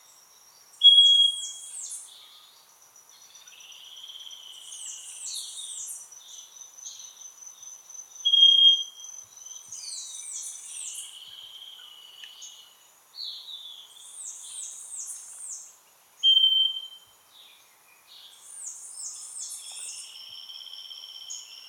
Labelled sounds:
Southern Nightingale-Wren (Microcerculus marginatus)
- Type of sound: song